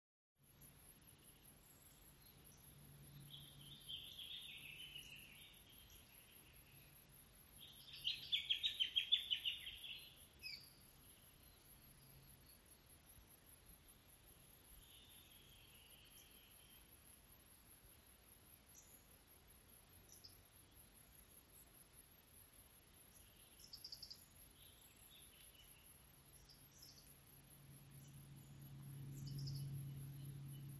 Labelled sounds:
Yellow-faced Honeyeater (Caligavis chrysops)
- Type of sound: song
- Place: Gembrook, Cardinia Shire, Victoria, Australia
- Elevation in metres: 400
- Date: 2024-01-09 17:00
- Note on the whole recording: Originally uploaded as a mystery recording, identified on forum by Tim Morris. Song at 0:07, 0:31, 1:17, distant at 1:43, 2:23. You can make out at least 2 individuals. There are other, louder, background species than what I've listed here but I don't know them!